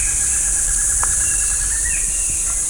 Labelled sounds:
Barred Antshrike (Thamnophilus doliatus)
- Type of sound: song
- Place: Corregimiento de Cristóbal, Colón, Provincia de Colón, Panama
- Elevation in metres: 60
- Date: 2000-12-24